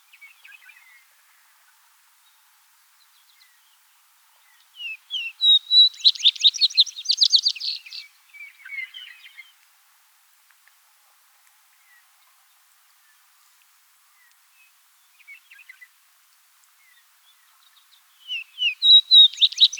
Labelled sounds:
Vesper Sparrow (Pooecetes gramineus)
- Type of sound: song